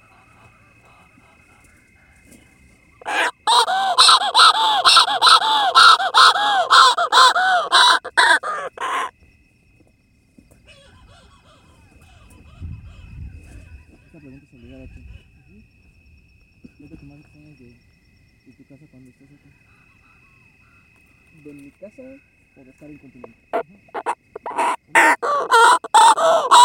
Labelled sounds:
Townsend's Shearwater (Puffinus auricularis)
- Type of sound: call